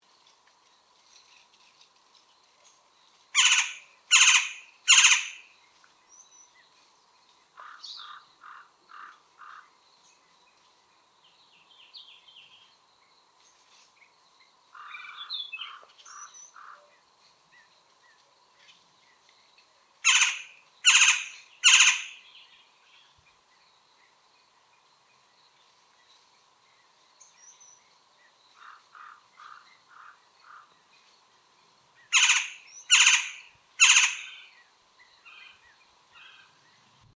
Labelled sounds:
Gila Woodpecker (Melanerpes uropygialis)
- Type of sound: call
- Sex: male
- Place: Picacho State Recreation Area, Imperial County, California, United States
- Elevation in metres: 60
- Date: 2021-05-18 07:30
- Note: About 15m away in stand of large cottonwoods